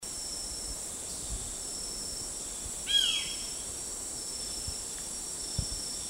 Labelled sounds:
Crimson-winged Woodpecker (Picus puniceus)
- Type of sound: call
- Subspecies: observandus
- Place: Borneo Rainforest Lodge, Danum Valley, Sabah, Borneo, Malaysia
- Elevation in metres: 300
- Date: 2009-08-10
- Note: Recorded along the Hornbill Trail